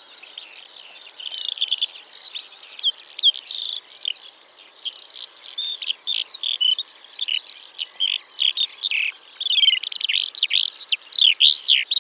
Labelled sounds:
Calandra Lark (Melanocorypha calandra)